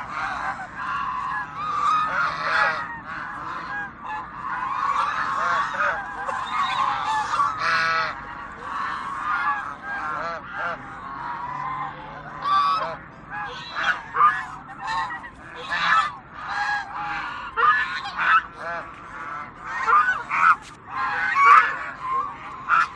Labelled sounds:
Swan Goose (Anser cygnoides)